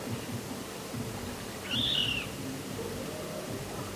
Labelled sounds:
Water Rail (Rallus aquaticus)
- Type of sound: call, flight call, nocturnal flight call
- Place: Great Britain (near Meppershall), Central Bedfordshire, England, United Kingdom
- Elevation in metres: 70
- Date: 2020-07-19 00:17
- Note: Recorder runs all night in garden. No modification to recording, but 300Hz low-cut filter set on recorder